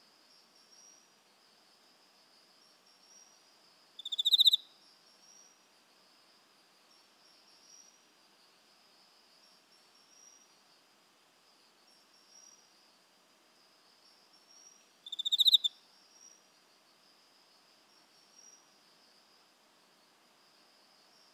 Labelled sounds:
Teleogryllus emma
- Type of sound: calling song